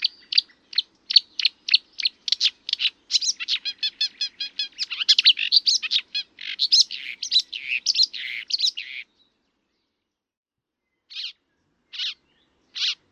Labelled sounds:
Marsh Warbler (Acrocephalus palustris)
- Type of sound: song